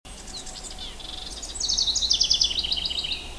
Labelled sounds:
House Wren (Troglodytes aedon)
- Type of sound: song
- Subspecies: parkmanii
- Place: Lundbreck Falls, AB, Canada
- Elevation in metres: 1300
- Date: 2012-05-17 09:00